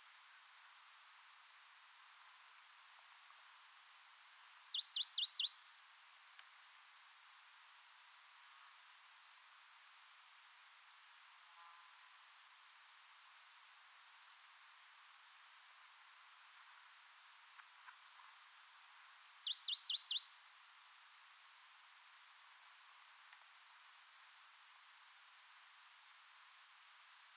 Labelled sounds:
Dusky Warbler (Phylloscopus fuscatus)
- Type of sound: song